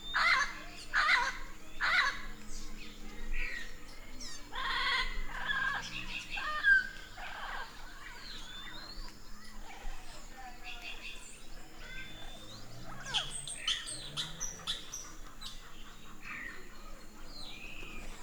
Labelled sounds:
Yellow-crowned Amazon (Amazona ochrocephala)
- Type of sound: song